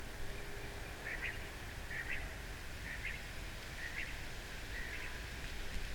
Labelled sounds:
Common Quail (Coturnix coturnix)
- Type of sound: nocturnal flight call
- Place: Arrondissement d'Orléans (near Chécy), Loiret, Centre-Val de Loire, France
- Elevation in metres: 110
- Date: 2022-05-05 23:46
- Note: filtre basses fréquences